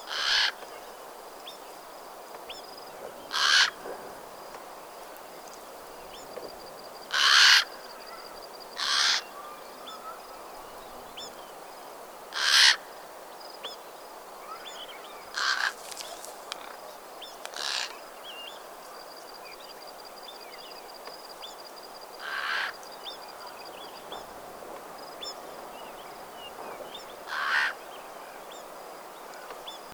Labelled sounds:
White-necked Raven (Corvus albicollis)
- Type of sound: call